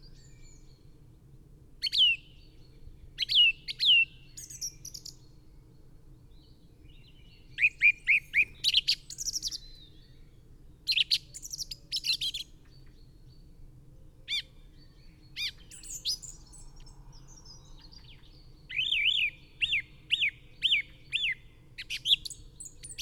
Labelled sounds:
Song Thrush (Turdus philomelos)
- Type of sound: song